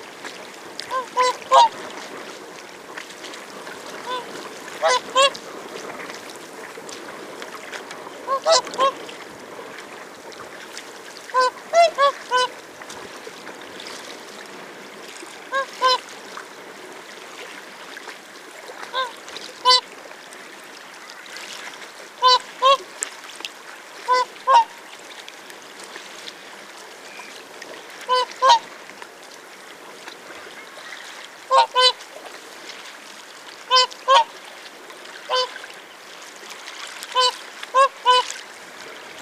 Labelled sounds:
Whooper Swan (Cygnus cygnus)
- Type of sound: call